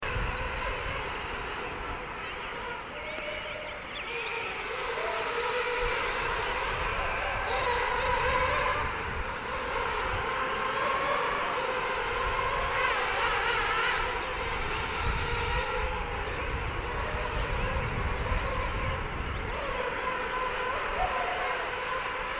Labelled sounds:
South Georgia Pipit (Anthus antarcticus)
- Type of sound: call
- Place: Salisbury Plain, South Georgia, Antarctica
- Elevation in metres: 0
- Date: 2015-12-24 07:30
- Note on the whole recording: call from a landed bird, in the tussoc